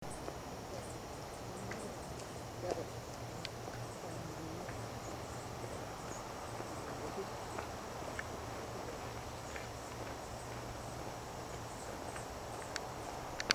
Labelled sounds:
Chipping Sparrow (Spizella passerina)
- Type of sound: call
- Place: Montaña de Izopo, Francisco Morazán, Honduras
- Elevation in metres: 1600
- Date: 2016-06-18 07:00